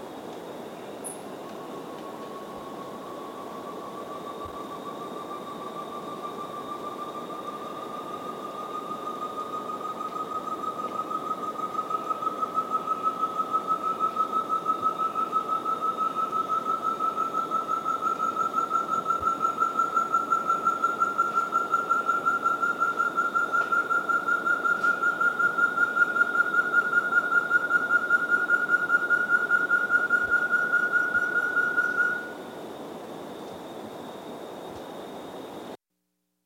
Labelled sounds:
Schwartz's Antthrush (Chamaeza turdina)
- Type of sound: song